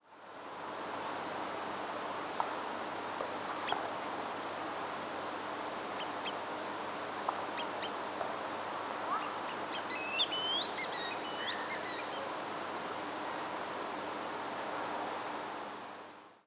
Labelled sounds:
Green Sandpiper (Tringa ochropus)
- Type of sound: nocturnal flight call
- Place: Tartu, Tartu City, Tartu maakond, Estonia
- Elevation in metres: 70
- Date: 2024-04-09 00:00